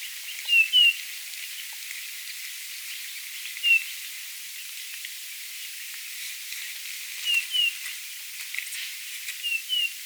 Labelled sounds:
Grey-headed Bullfinch (Pyrrhula erythaca)
- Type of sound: call
- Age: adult
- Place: Lower Dibang Valley (near 11 K.M. Point), East Division, Arunachal Pradesh, India
- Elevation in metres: 2400
- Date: 2024-02-08 10:00